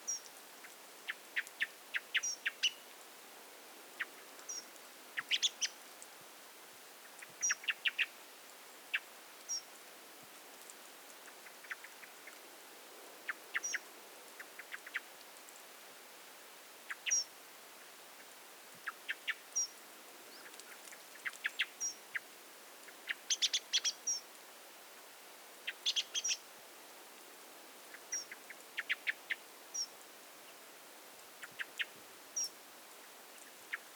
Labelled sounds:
Song Thrush (Turdus philomelos)
- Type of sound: alarm call